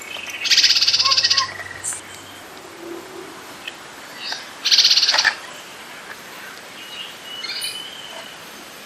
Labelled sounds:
White-flanked Antwren (Myrmotherula axillaris)
- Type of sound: alarm call
- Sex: male
- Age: adult
- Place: Pontal da Barra, Maceió, Alagoas, Brazil
- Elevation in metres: 0
- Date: 2022-01-08 8:33